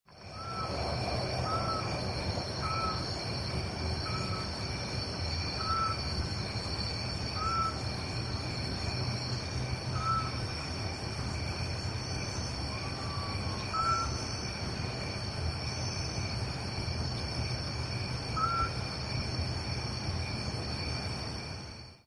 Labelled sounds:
Short-tailed Nighthawk (Lurocalis semitorquatus)
- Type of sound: call, perched calls
- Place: Selva Iriapu, Puerto Iguazu, Misiones, Argentina
- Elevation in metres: 175
- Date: 2011-10-08 22:21